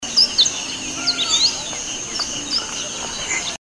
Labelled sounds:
Copper Sunbird (Cinnyris cupreus)
- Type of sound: song
- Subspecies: cupreus
- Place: Mankon Sacred Forest, Mankon, Cameroon
- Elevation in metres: 1300
- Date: 2012-04-03
- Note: a short song phrase